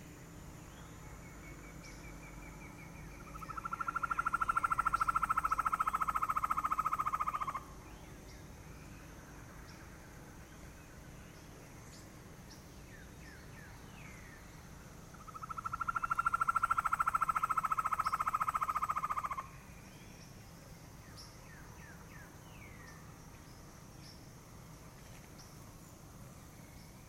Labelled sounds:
Masked Antpitta (Hylopezus auricularis)
- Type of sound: song